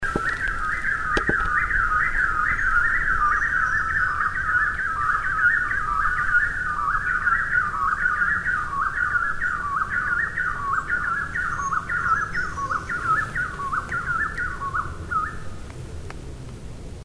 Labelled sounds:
Chestnut Wood Quail (Odontophorus hyperythrus)
- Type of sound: song
- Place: Reserva Ecológica San Sebastián La Castellana Envigado, Antioquia, Colombia
- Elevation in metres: 2800
- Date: 2016-06-24 10:00
- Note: Muy vocales